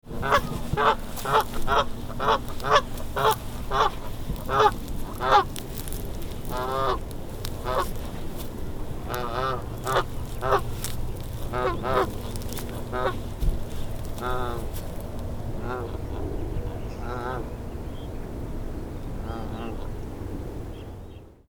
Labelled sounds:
Canada Goose (Branta canadensis)
- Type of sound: call
- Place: Walthamstow Reservoirs, London, United Kingdom